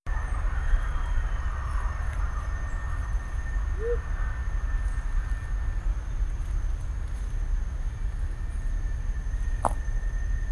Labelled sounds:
Whooping Motmot (Momotus subrufescens)
- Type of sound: song
- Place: Peninsula south of Fort Kobbe, Panamá, Panama
- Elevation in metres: 20
- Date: 2017-03-15 06:08
- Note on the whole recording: Three motmots singing quietly before dawn in the woods, about 1.5 m from the ground, about 10 m from me